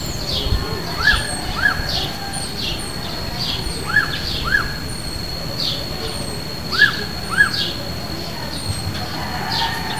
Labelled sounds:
Hooded Pitta (Pitta sordida)
- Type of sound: call
- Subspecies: sordida
- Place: San Pedro, Laguna, Calabarzon, Philippines
- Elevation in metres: 30
- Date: 2021-06-29 11:30